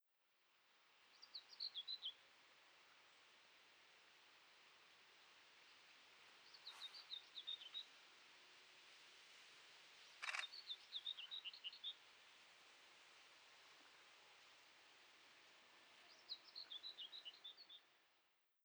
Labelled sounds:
Common Whitethroat (Curruca communis)
- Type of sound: song
- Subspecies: communis
- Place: Montfoort, Montfoort, Utrecht, Netherlands
- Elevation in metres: 0
- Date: 2022-06-22 20:25